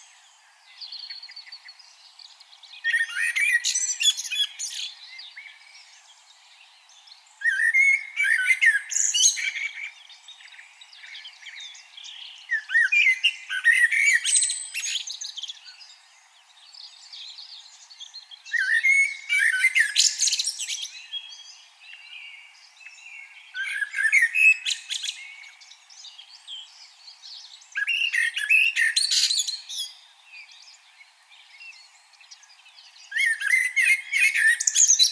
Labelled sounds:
Common Blackbird (Turdus merula)
- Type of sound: song